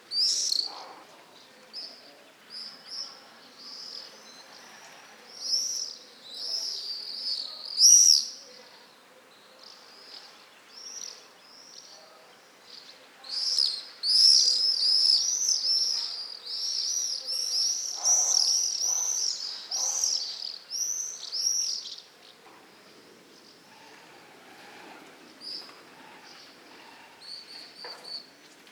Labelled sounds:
Common Swift (Apus apus)